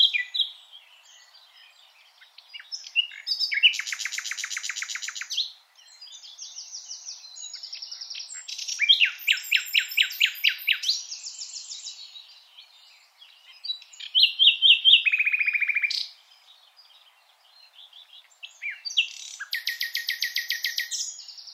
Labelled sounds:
Common Nightingale (Luscinia megarhynchos)
- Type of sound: song